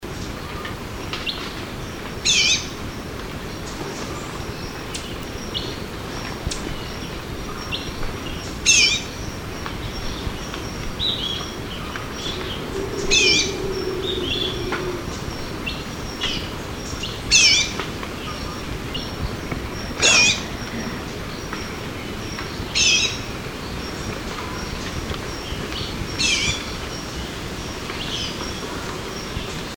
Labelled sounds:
Bay-headed Tanager (Tangara gyrola)
- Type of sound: call
- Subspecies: nupera
- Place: Guayas: 13.5 km N Salanguillo, Ecuador
- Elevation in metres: 620
- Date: 1992-07-17